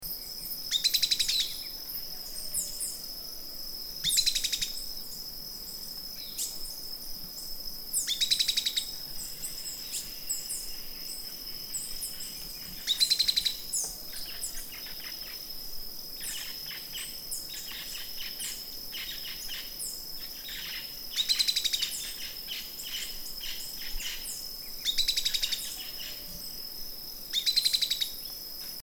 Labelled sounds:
Fork-tailed Tody-Tyrant (Hemitriccus furcatus)
- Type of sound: song
- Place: Ubatuba, São Paulo, Brazil
- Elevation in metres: 70
- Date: 2020-02-18 07:00